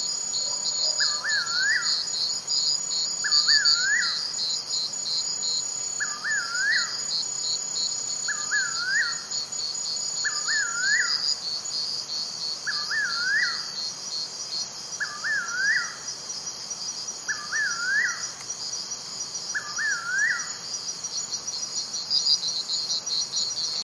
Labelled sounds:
Yucatan Nightjar (Antrostomus badius)
- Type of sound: song